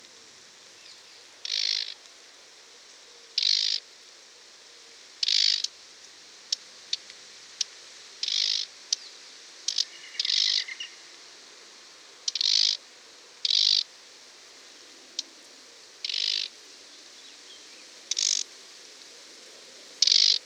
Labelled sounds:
Marsh Warbler (Acrocephalus palustris)
- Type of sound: "tek", alarm call, begging call, call, rattle
- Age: adult, juvenile
- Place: Gif-sur-Yvette, Essonne, Île-de-France, France
- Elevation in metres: 70
- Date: 2020-08-02 06:00